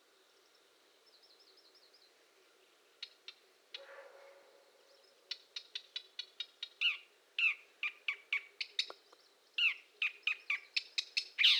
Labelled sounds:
Thick-billed Warbler (Arundinax aedon)
- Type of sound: song